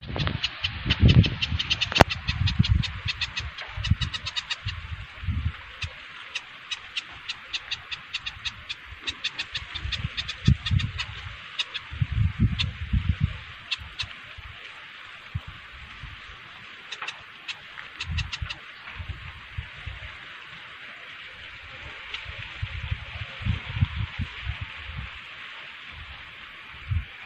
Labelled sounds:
African Reed Warbler (Acrocephalus baeticatus)
- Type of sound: call
- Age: adult
- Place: Mandegee farm, Kenya
- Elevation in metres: 1500
- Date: 2022-03-23 11:58
- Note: id certain:60%